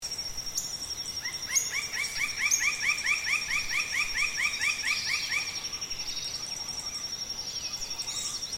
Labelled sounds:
Lineated Woodpecker (Dryocopus lineatus)
- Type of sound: song
- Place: Guaduas, Cundinamarca, Colombia
- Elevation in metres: 1400
- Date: 2017-02-12 07:30
- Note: Another song of the same male as XC405082, but after 2 minutes and 2 seconds with respect to the third cut (XC405084 )